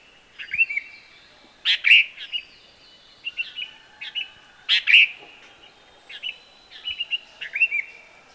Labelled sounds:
Brown-breasted Bulbul (Pycnonotus xanthorrhous)
- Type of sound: song
- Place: Ban Luang Resort, Doi Ang Khang, Chang Wat Chiang Mai, Thailand
- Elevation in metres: 1500
- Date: 2014-03-01 06:30
- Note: A few birds in small trees at Ban Luang Resort at dawn